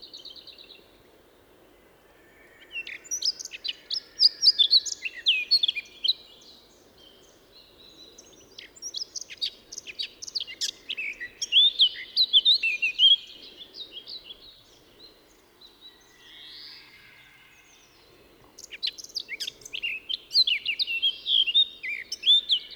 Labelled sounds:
Eurasian Blackcap (Sylvia atricapilla)
- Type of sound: song